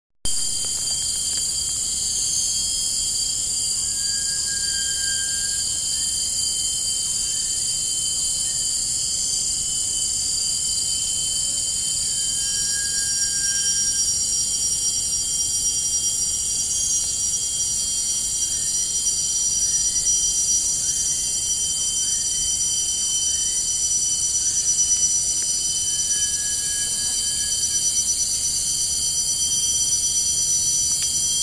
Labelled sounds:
Rail-babbler (Eupetes macrocerus)
- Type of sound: call
- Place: Panti Bird Sanctuary, Johor, Malaysia
- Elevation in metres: 10
- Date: 2022-04-29 09:00